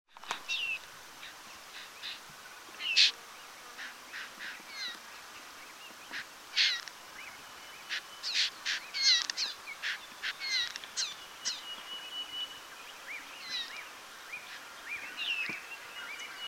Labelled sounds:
Grey-rumped Swallow (Pseudhirundo griseopyga)
- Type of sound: call
- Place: Mutinondo Wilderness area, Northern Province, Zambia
- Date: 2016-09-13 17:00